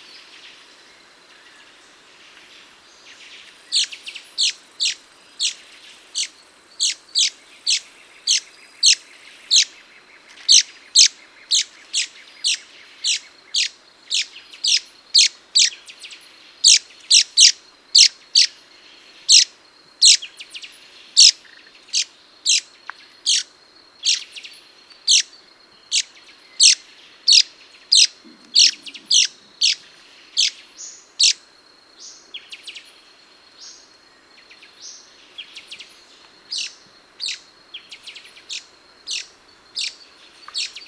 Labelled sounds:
Dusky-tailed Antbird (Drymophila malura)
- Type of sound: call